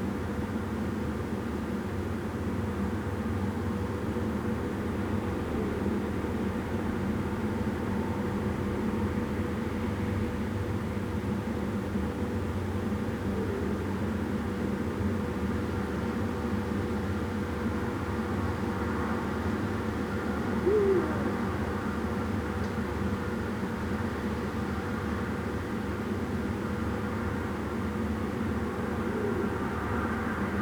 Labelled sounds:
Eurasian Eagle-Owl (Bubo bubo)
- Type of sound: song